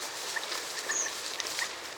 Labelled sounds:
Tree Pipit (Anthus trivialis)
- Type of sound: flight call
- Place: Herblay, Val-d'Oise, Île-de-France, France
- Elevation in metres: 20
- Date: 2020-11-29 08:00
- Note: Incredibly late bird